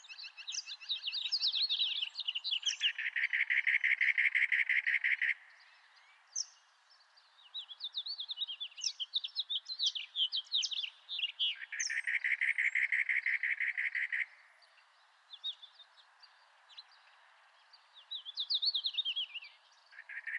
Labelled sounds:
Cactus Wren (Campylorhynchus brunneicapillus)
- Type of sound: song